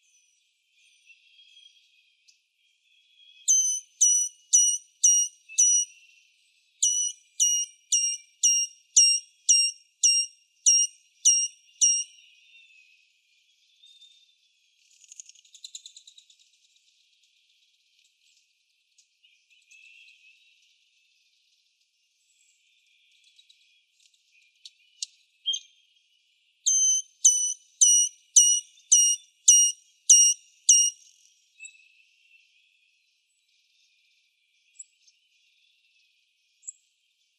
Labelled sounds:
Violet-crowned Hummingbird (Leucolia violiceps)
- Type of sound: song